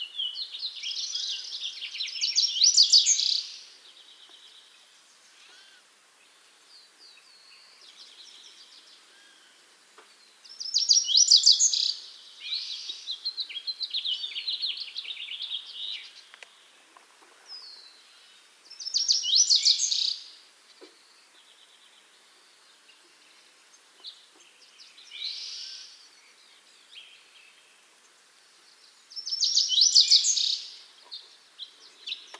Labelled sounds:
Lazuli Bunting (Passerina amoena)
- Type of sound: song